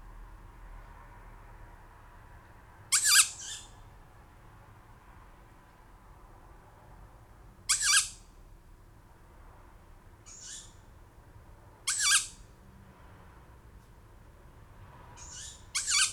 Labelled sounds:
Tawny Owl (Strix aluco)
- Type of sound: begging call